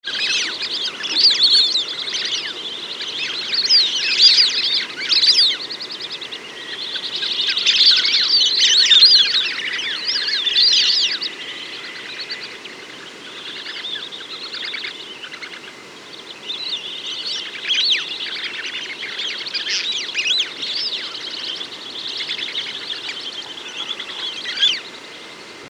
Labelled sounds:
Plumed Whistling Duck (Dendrocygna eytoni)
- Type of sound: call
- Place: Hasties Swamp NP, Atherton Tableland Qld, Australia
- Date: 2011-12-22 13:00